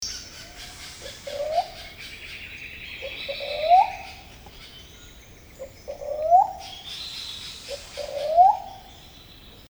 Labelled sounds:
Brown Cuckoo-Dove (Macropygia phasianella)
- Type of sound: call
- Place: Upper Horseshoe Creek, Kyogle Council, New South Wales, Australia
- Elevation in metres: 950
- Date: 2019-12-15 06:00